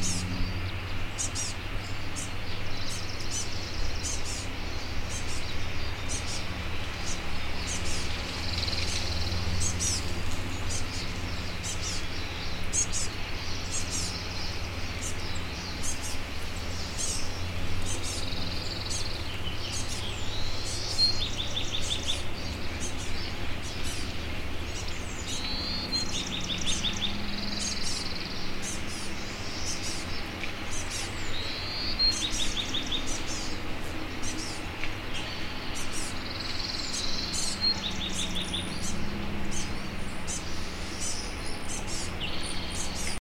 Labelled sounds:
Chestnut-backed Chickadee (Poecile rufescens)
- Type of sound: call